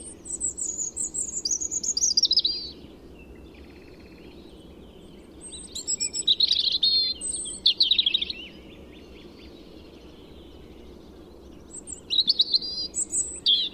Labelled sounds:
European Robin (Erithacus rubecula)
- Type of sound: song